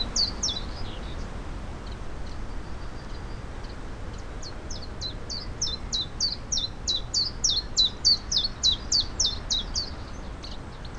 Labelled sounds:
Common Chiffchaff (Phylloscopus collybita)